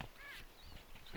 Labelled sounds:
Pin-tailed Sandgrouse (Pterocles alchata)
- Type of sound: flight call
- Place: Valle de Cofrentes (near Ayora), Valencia, Comunidad Valenciana, Spain
- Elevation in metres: 650
- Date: 2021-06-19 11:00